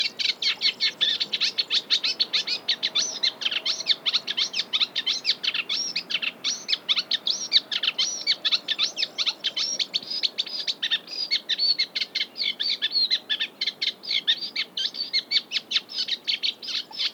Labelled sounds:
Eurasian Reed Warbler (Acrocephalus scirpaceus)
- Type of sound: song
- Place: Piombino, Provincia di Livorno, Toscana, Italy
- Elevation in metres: 0
- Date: 2015-06-13 09:00